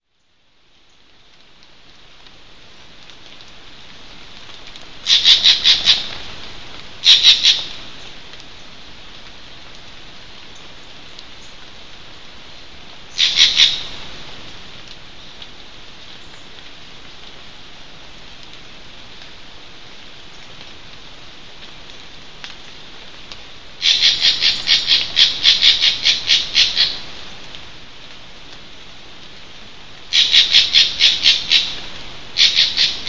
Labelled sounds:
Inca Jay (Cyanocorax yncas)
- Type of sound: song
- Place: DMI Agualinda, Apia, Risaralda, Colombia
- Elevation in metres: 2100
- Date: 2011-11-22 09:30